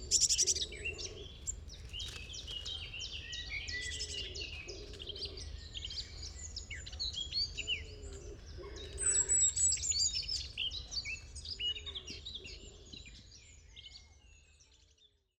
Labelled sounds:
Eurasian Blue Tit (Cyanistes caeruleus)
- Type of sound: call